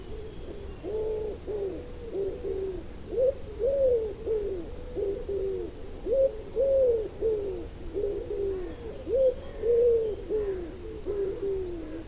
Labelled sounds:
Common Wood Pigeon (Columba palumbus)
- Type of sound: call
- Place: Krautsand, Leuchtturmweg (Mitte) (near Drochtersen), Niedersachsen, Germany
- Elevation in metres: 0
- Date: 2022-08-04 05:40